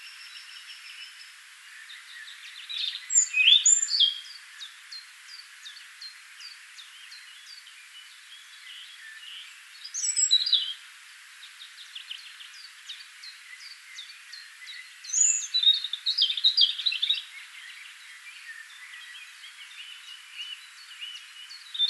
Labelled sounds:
European Robin (Erithacus rubecula)
- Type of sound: song